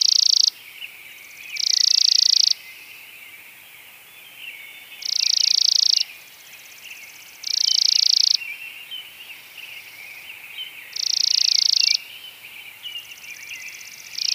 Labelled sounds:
Chipping Sparrow (Spizella passerina)
- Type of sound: song